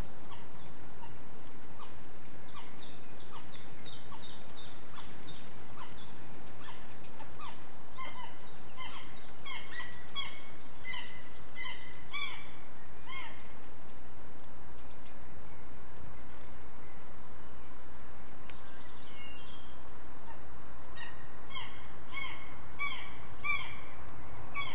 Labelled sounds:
Common Buzzard (Buteo buteo)
- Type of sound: call, courtship/copulation calls (?)
- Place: Ireland (near Buttevant), Cork, County Cork, Ireland
- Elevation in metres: 90
- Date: 2021-04-12 10:00